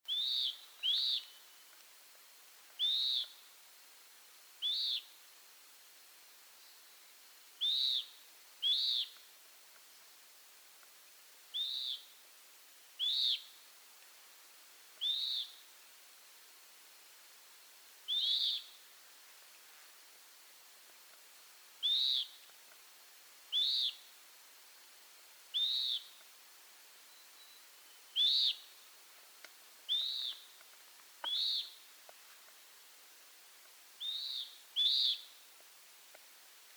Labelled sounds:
Western Wood Pewee (Contopus sordidulus)
- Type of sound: call
- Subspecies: veliei
- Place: La Corona Arriba, Sierra San Pedro Martir, Baja California, Mexico
- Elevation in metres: 2500
- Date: 2001-06-15 19:00